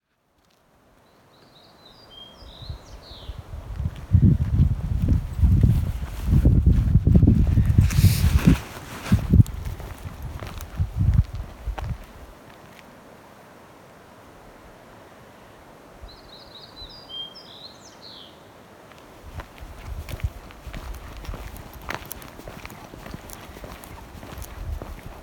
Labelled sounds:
Slate-colored Fox Sparrow (Passerella schistacea)
- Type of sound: song
- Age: adult
- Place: Endovalley in RMNP, Larimer Cty, Colorado, United States
- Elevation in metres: 2600
- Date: 2021-05-13 8:12
- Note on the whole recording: Bird singing from willow tarn